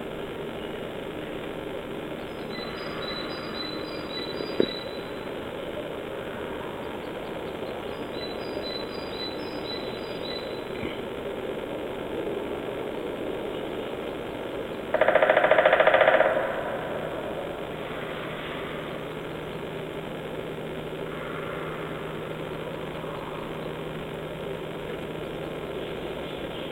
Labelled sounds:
Eurasian Three-toed Woodpecker (Picoides tridactylus)
- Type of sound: drumming